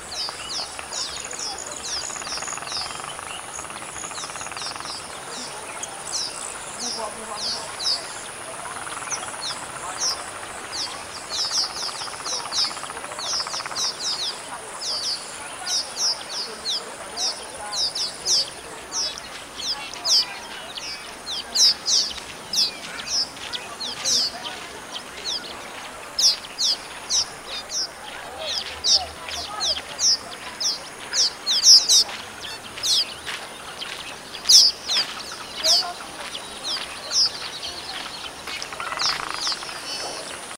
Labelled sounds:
Lesser Striped Swallow (Cecropis abyssinica)
- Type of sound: call